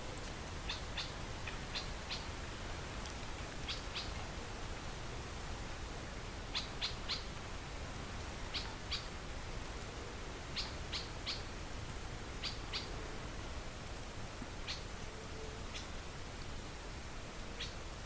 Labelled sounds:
Pale-bellied Tyrant-Manakin (Neopelma pallescens)
- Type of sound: call
- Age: adult
- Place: Fazenda marinho, Porto Franco, Maranhão, Brazil
- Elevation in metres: 220
- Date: 2023-07-12 10:31
- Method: in the hand